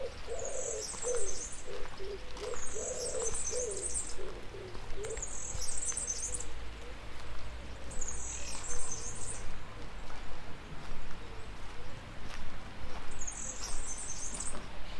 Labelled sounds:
European Serin (Serinus serinus)
- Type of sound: song
- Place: Baix Camp (near Cambrils), Tarragona, Catalunya, Spain
- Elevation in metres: 0
- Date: 2020-06-07 10:30